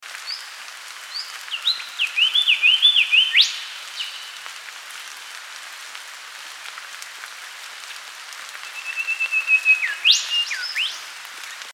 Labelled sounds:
Australian Golden Whistler (Pachycephala pectoralis)
- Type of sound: song
- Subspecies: youngi
- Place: Sherbrooke Forest, Belgrave, Victoria, Australia
- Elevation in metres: 380
- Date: 2015-10-12 07:51